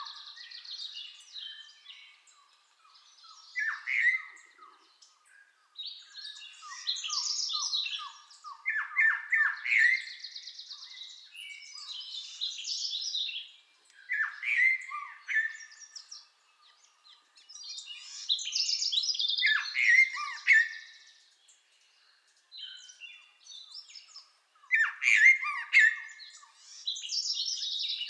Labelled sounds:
House Wren (Troglodytes aedon)
- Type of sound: song